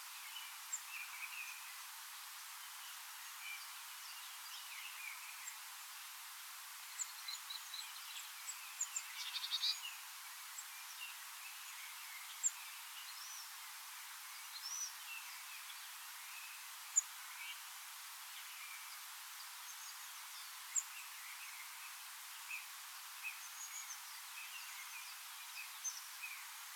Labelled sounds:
Eurasian Blue Tit (Cyanistes caeruleus)